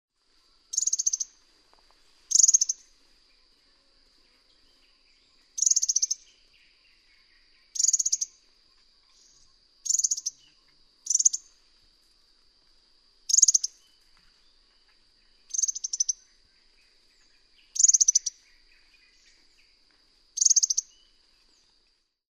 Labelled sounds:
Chapin's Flycatcher (Muscicapa lendu)
- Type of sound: call
- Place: Buhoma, Bwindi Impenetrable Forest, Uganda
- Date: 2022-06-25 09:00